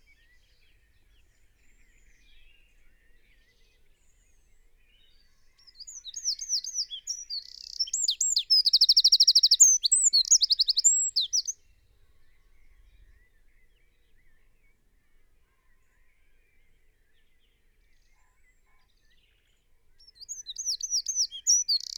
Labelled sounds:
Eurasian Wren (Troglodytes troglodytes)
- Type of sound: song